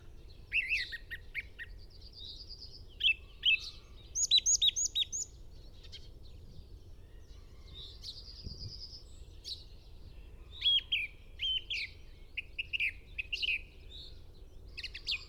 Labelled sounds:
Song Thrush (Turdus philomelos)
- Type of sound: song
- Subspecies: clarkei
- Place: Ryedale District (near West Heslerton), North Yorkshire, England, United Kingdom
- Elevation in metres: 170
- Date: 2018-03-28 06:08